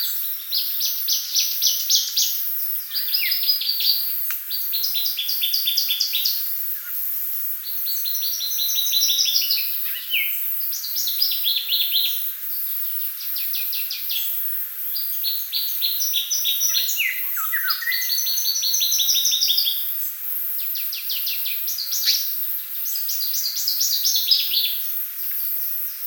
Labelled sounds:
Brown Woodland Warbler (Phylloscopus umbrovirens)
- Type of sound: song
- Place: Morungole Forest Reserve, Kaabong District, Northern Region, Uganda
- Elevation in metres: 2500
- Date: 2016-07-30 07:15